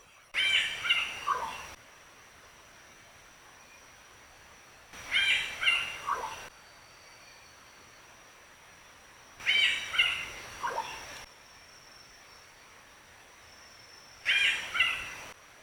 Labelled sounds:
Flores Crow (Corvus florensis)
- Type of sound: song
- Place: Paku, Sano Nggoang, West Manggarai, East Nusa Tenggara, Indonesia
- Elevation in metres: 430
- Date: 2013-07-14 10:30